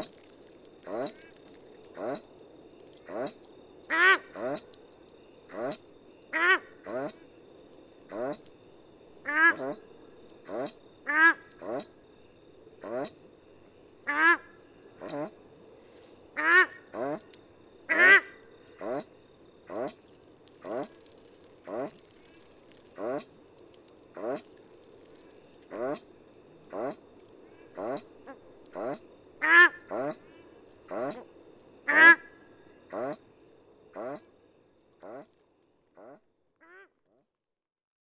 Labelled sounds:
Australian Shelduck (Tadorna tadornoides)
- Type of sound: call